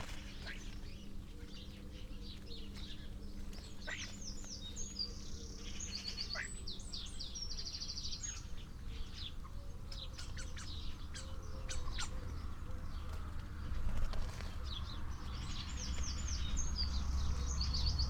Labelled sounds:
Common Starling (Sturnus vulgaris)